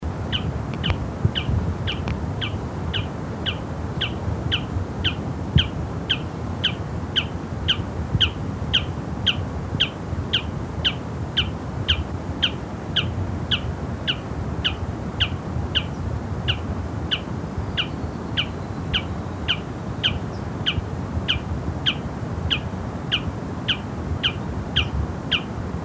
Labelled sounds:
'Ampay' Tapaculo (Scytalopus sp)
- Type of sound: single-note song
- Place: Apurímac: Cerro Turronmocco, Peru
- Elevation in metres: 3500
- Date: 1987-03-17
- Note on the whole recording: 2 males singing, one during the first 62 s, the other (to be designated type) during the last 32 s, the latter collected next morning (ZMUC 80025). Semi-humid shrubbery. Tape reference: 1987 IIIA 204-224 (Scyamp01). Also ML230279